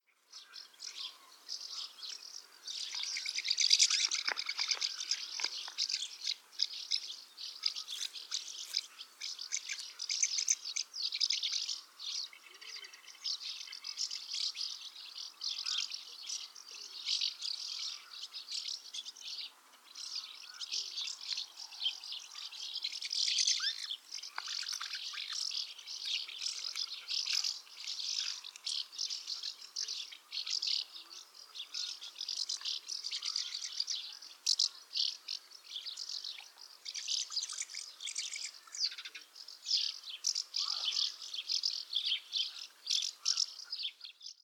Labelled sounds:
Common House Martin (Delichon urbicum)
- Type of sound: call
- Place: Werkendam, Werkendam, Noord-Brabant, Netherlands
- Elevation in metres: 10
- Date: 2017-07-13 20:00
- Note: highpasfilter, fader, noisefilter bij boerderij met 10 tallen nesten